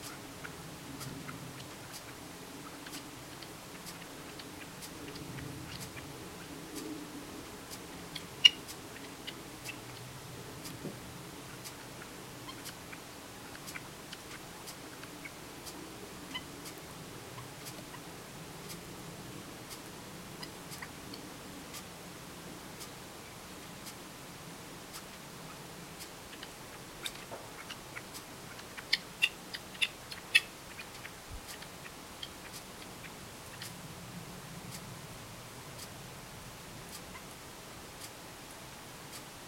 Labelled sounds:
Rock Partridge (Alectoris graeca)
- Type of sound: call, song
- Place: Monti Sibillini National Park, Umbria Region, Italy
- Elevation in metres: 1200
- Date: 2017-11-17 06:30